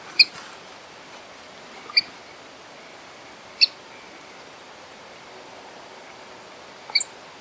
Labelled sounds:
Rufous-collared Sparrow (Zonotrichia capensis)
- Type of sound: call
- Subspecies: subtorquata
- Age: adult
- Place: Urupema. Pousada Rio dos Touros, Santa Catarina, Brazil
- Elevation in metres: 1400
- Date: 2022-05-12 15:34